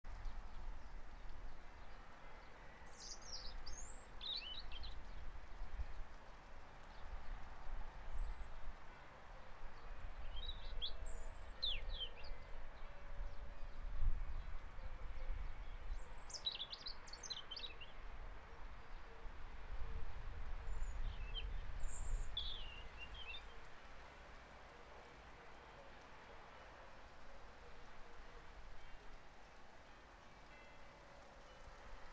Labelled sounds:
European Robin (Erithacus rubecula)
- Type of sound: song
- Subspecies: rubecula
- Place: Fiume Entella, Lavagna (GE), Italy
- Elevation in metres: 10
- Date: 2016-12-25 10:30